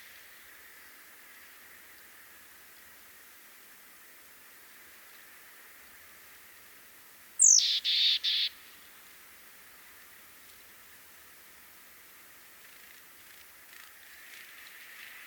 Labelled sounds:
Mexican Chickadee (Poecile sclateri)
- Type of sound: call